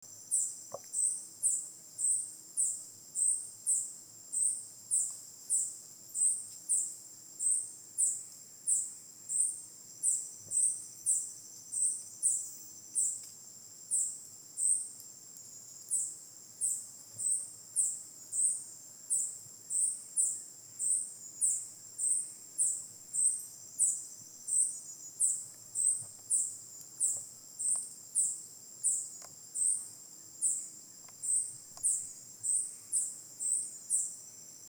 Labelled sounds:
Long-tailed Hermit (Phaethornis superciliosus)
- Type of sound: song
- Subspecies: muelleri
- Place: Dom Eliseu, Pará, Brazil
- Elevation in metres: 260
- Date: 2019-01-28 06:30
- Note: FCF 2560